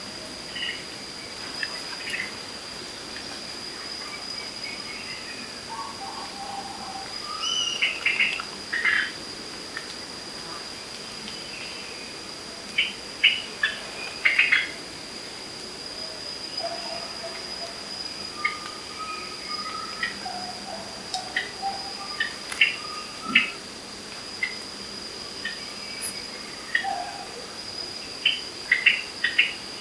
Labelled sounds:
Rusty-fronted Tody-Flycatcher (Poecilotriccus latirostris)
- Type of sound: call, song
- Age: adult
- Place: Taquaral de Goiás, Taquaral de Goiás, Goiás, Brazil
- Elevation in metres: 750
- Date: 2022-01-05 6:15